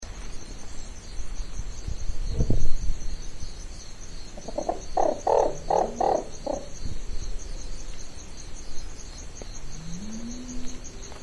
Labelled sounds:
Chaco Owl (Strix chacoensis)
- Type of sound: song
- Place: Palma Chueca, Rivadavia, Salta, Argentina
- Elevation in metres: 200
- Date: 2011-01-17 05:00